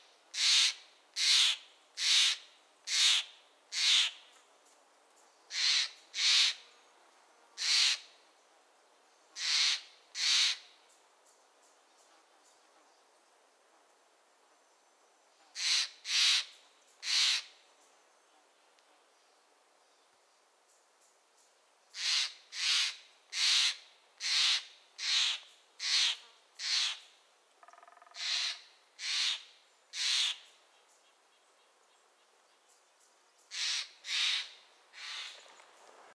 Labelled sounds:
Steller's Jay (Cyanocitta stelleri)
- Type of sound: call